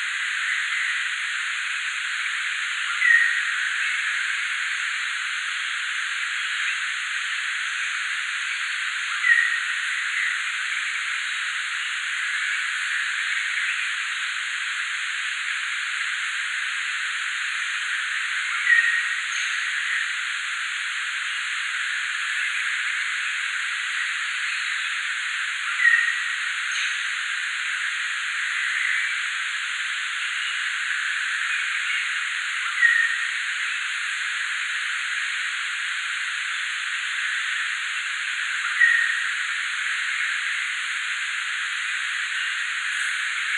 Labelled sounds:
Green-headed Oriole (Oriolus chlorocephalus)
- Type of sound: call